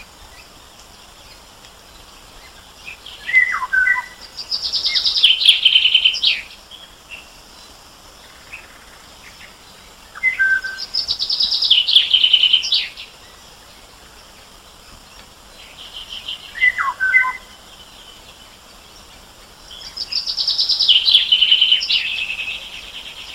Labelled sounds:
Eurasian Golden Oriole (Oriolus oriolus)
- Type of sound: song